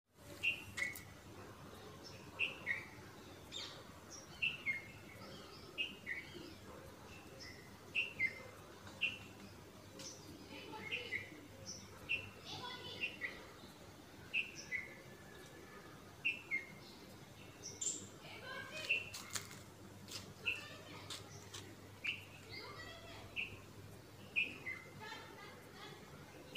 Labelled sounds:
Red-vented Bulbul (Pycnonotus cafer)
- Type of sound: call, song
- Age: adult
- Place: Gandhinagar, Gujarat, India
- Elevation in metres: 10
- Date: 2020-04-04 18:00